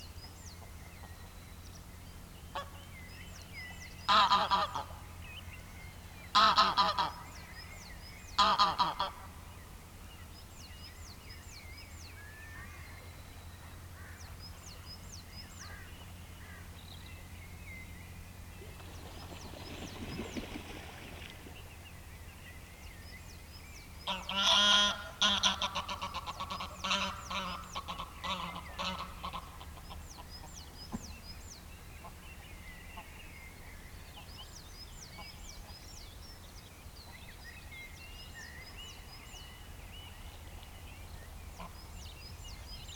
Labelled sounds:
Greylag Goose (Anser anser)
- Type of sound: call
- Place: Tobermory, Argyll and Bute, United Kingdom
- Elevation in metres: 0
- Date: 2015-04-17 06:36
- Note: Greylag goose calls ... not filtered ... open lavaliers on T bar ... time edited from longer recording